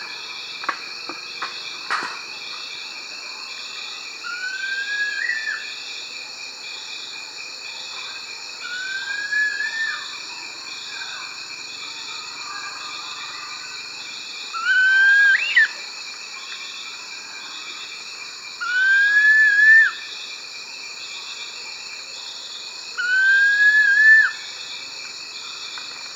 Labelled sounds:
Rufous-tailed Flatbill (Ramphotrigon ruficauda)
- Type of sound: song